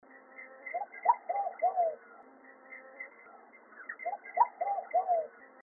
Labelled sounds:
Ruddy Pigeon (Patagioenas subvinacea)
- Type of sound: song
- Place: Vereda Santa Rita, Piamonte, Cauca, Colombia
- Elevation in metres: 300
- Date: 2020-08-08 09:00